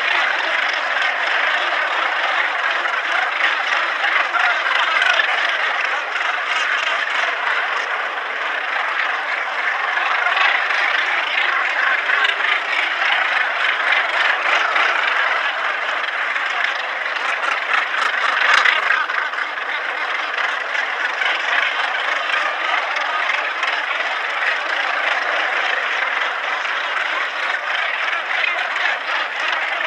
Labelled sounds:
Northern Gannet (Morus bassanus)
- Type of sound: call